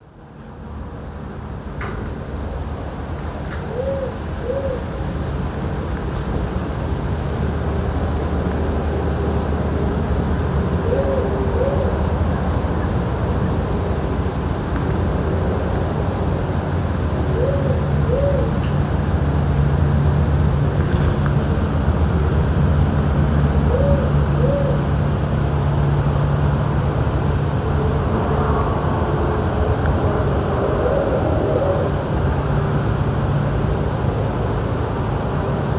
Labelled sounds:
Powerful Owl (Ninox strenua)
- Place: Carindale, Brisbane City, Queensland, Australia
- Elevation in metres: 30
- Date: 2022-05-26 03:00